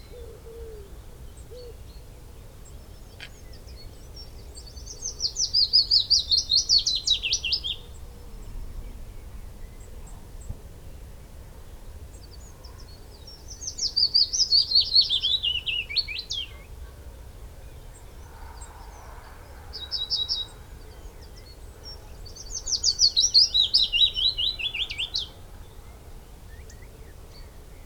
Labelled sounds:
Willow Warbler (Phylloscopus trochilus)
- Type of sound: song